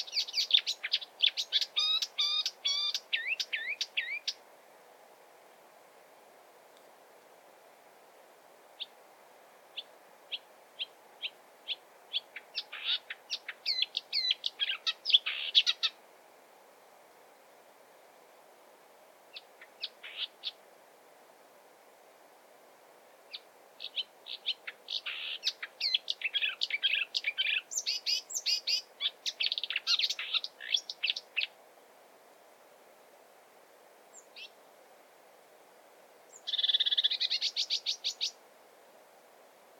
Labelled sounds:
Marsh Warbler (Acrocephalus palustris)
- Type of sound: song